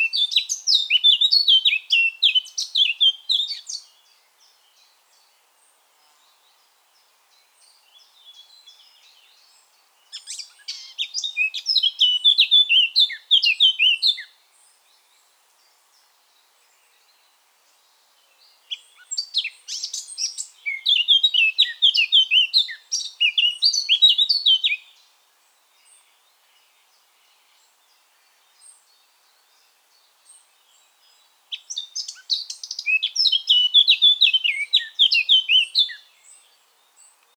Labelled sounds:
Eurasian Blackcap (Sylvia atricapilla)
- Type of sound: song